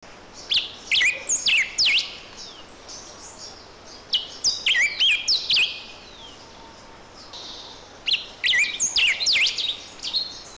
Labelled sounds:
Golden-billed Saltator (Saltator aurantiirostris)
- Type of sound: song
- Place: Tambomachay - near Cusco city, Peru
- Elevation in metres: 3725
- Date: 2008-02-19 07:30